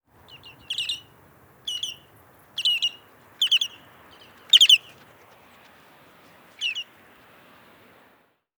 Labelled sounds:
Short-billed Dowitcher (Limnodromus griseus)
- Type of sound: flight call
- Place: Tijuana Slough NWR, trail from south end of 5th street, Imperial Beach, California, United States
- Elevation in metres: 0
- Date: 2023-09-30 06:23